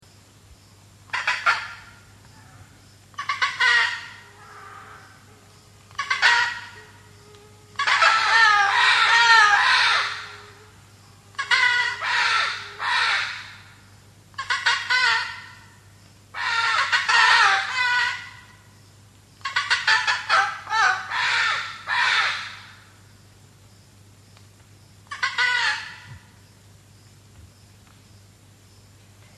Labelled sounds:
Red-throated Caracara (Ibycter americanus)
- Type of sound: call
- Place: Tuichi-Hondo, 30 km se of Chalalan; Madidi NP, La Paz, Bolivia
- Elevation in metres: 350
- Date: 2001-02-25 10:40